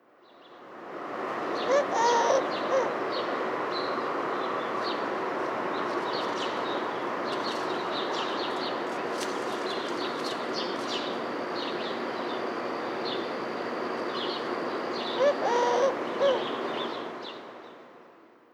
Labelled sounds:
Eurasian Collared Dove (Streptopelia decaocto)
- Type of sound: song
- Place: Gunbarrel, Boulder County, Colorado, United States
- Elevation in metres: 1600
- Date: 2010-08-22
- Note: From member of pair at potential nest site. Soft call, recorded at close range and amplified. May correspond to 'nest coo' of other dove species